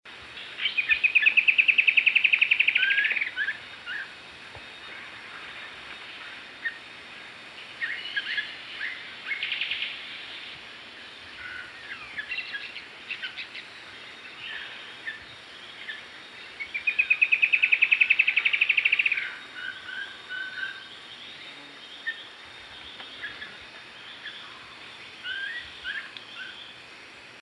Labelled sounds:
Wing-barred Piprites (Piprites chloris)
- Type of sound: call
- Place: Parque Estadual Chandless, Santa Rosa do Purus, Acre, Brazil
- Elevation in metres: 250
- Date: 2008-08-04 9:46
- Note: DCB 624-10a